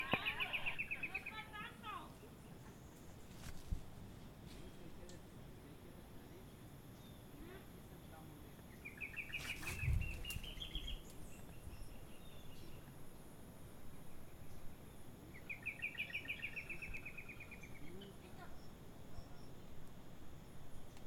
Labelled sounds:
Dusky Antbird (Cercomacroides tyrannina)
- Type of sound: song, long song
- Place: V/ San Martin Mocoa, Putumayo, Colombia
- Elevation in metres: 1200
- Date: 2015-06-07 10:00